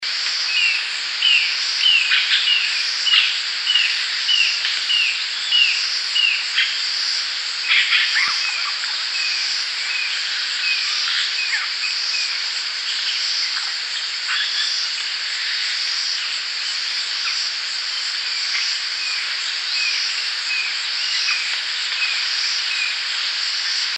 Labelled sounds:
Sclater's Antwren (Myrmotherula sclateri)
- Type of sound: song
- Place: TI Coatá-Laranjal, south of Borba, AM, Brazil
- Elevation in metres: 30
- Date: 2006-02-09 13:00
- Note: Song from a pair